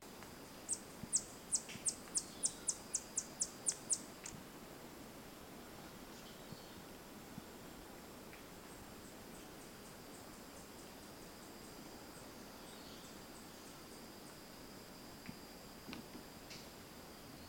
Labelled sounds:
Purple-chested Hummingbird (Polyerata rosenbergi)
- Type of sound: song
- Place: Chocó, Bahía Solano, PNN Ensenada de Utría, a ridge above Morro negro, Colombia
- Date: 1991-02-07